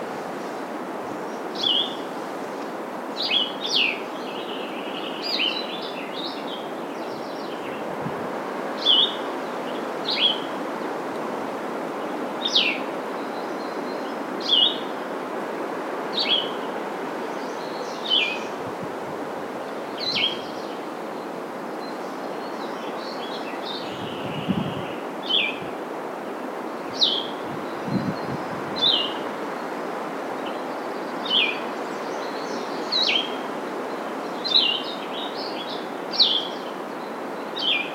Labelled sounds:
Cassin's Vireo (Vireo cassinii)
- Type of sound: song